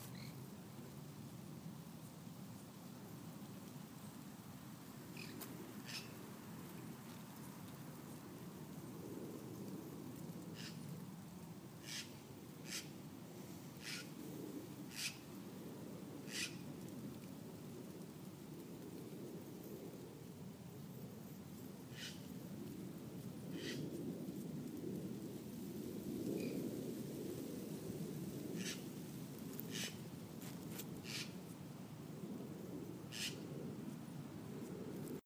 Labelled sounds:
Black-throated Magpie-Jay (Calocitta colliei)
- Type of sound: call
- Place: San Diego, San Diego County, California, United States
- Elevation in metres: 10
- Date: 2013-10-11 13:09
- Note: This 35 second recording contains two call type of a lone Black-throated Magpie-Jay not documented in cut 1 (XC234164). This jay is in a population that is has been introduced in the Tijuana River Valley in San Diego, California. This recording contains two trebled notes and multiple flat sounding broad spectrum parrot-like noises. trebled note: 0:00 flat sounding parrot-like noises: 0:10